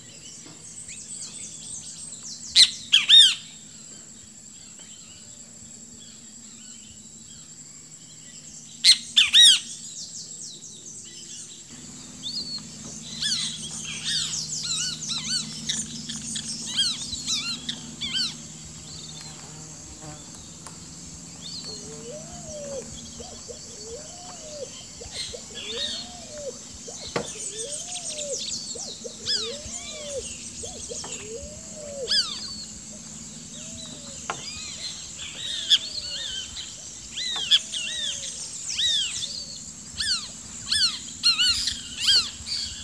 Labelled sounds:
Great Kiskadee (Pitangus sulphuratus)